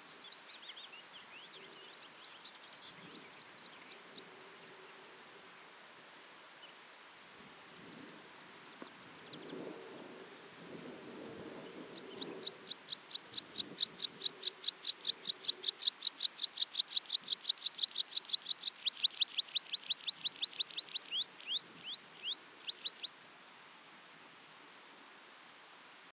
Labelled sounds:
Water Pipit (Anthus spinoletta)
- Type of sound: song